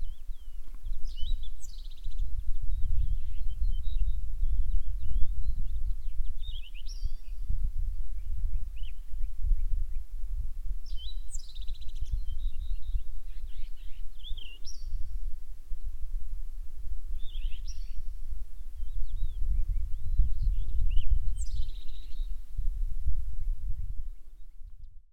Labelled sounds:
Rufous-tailed Scrub Robin (Cercotrichas galactotes)
- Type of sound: song